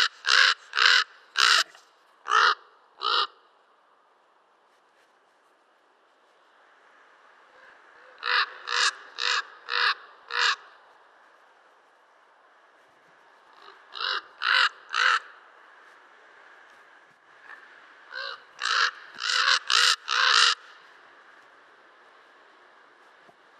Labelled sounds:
Northern Raven (Corvus corax)